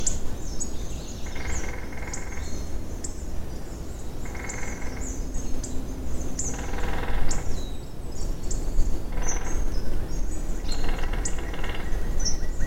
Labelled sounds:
Hawfinch (Coccothraustes coccothraustes)
- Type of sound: call
- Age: adult
- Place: Gmina Izabelin, Kampinos national park, Poland
- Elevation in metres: 100
- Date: 2019-03-11 07:30
- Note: C. coccothraustes 30-40 ind. - migrating, Dryobates minor drumming